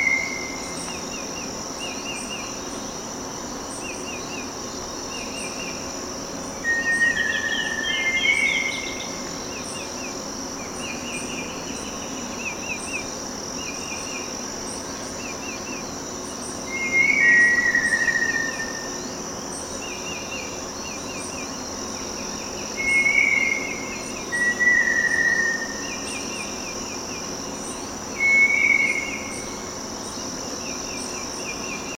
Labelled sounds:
Little Tinamou (Crypturellus soui)
- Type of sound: call